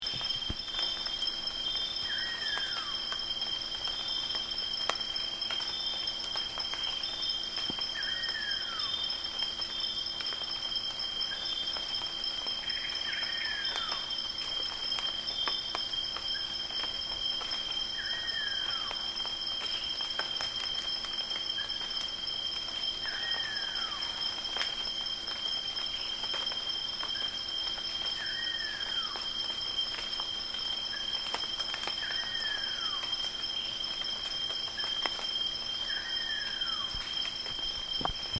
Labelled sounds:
Great Eared Nightjar (Lyncornis macrotis)
- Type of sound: song
- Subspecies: macrotis
- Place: Mindanao; Zamboanga, Pasonanca Watershed Reserve, Cabonegro, Philippines
- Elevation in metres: 600
- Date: 2009-12-10
- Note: Previously published on AVoCet as AV10928. Certainty: 100%. ID determined by: not specifically indicated; recordist normally sees birds recorded and indicates if any question. GPS: recordist's estimate